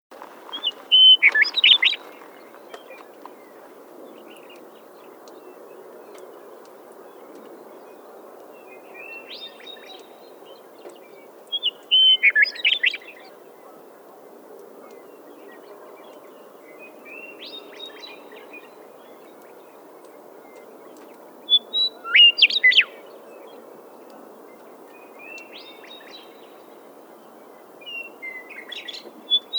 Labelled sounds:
Western Meadowlark (Sturnella neglecta)
- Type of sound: call, song
- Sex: male
- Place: Deer Creek Hills Preserve, Sacramento County, California, United States
- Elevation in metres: 110
- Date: 2023-03-17 08:39
- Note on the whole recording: four different song types from one individual recorded over about a 5 minute period